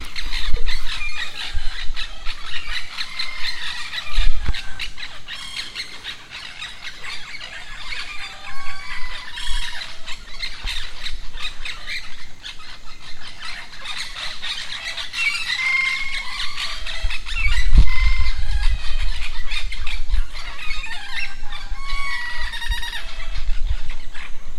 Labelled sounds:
Orange-winged Amazon (Amazona amazonica)
- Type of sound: song
- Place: Presidente Figueiredo, Presidente Figueiredo, Amazonas, Brazil
- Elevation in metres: 90
- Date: 2014-11-23 12:00